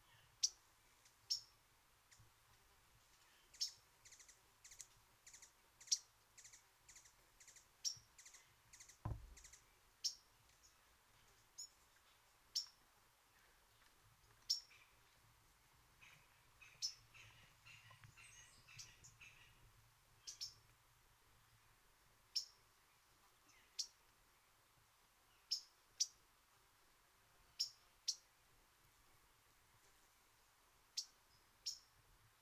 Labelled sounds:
Rose-bellied Bunting (Passerina rositae)
- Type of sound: call